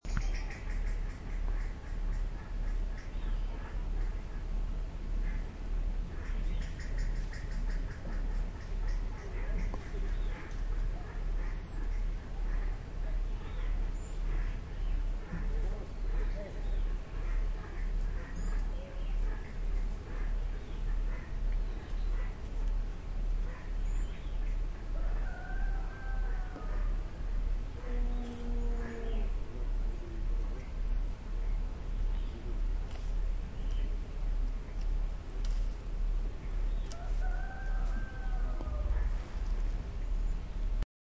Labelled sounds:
Kalij Pheasant (Lophura leucomelanos)
- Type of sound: call
- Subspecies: hamiltonii
- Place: Sarahan, Shimla, Himachal Pradesh, India
- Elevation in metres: 2200
- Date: 2013-01-06 16:00